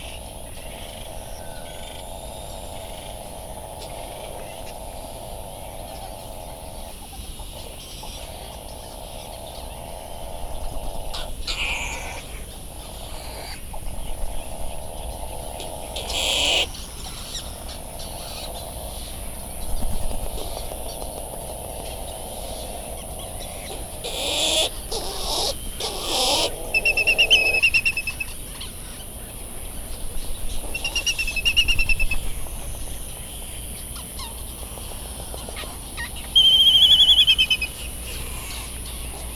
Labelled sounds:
Bonin Petrel (Pterodroma hypoleuca)